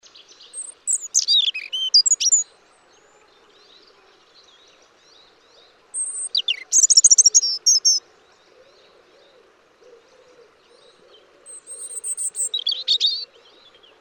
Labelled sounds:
European Robin (Erithacus rubecula)
- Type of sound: song
- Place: El Baix Llobregat (near Abrera), Barcelona, Catalunya, Spain
- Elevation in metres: 90
- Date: 2020-03-14 08:30
- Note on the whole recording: At 0:25 the strophe ends with a note very similar to a Apus apus flight call